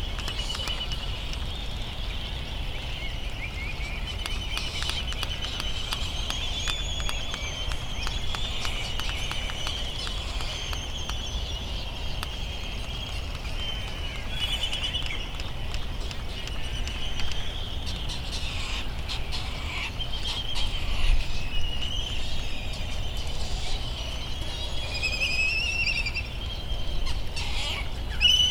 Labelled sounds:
Laysan Albatross (Phoebastria immutabilis)